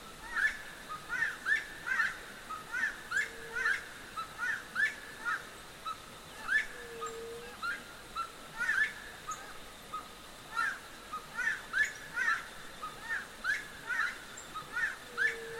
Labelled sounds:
Slaty-breasted Wood Rail (Aramides saracura)
- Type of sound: song
- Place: Rio Bonito de Baixo - Nova Friburgo - RJ, Brazil
- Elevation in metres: 850
- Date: 2017-06-09 06:30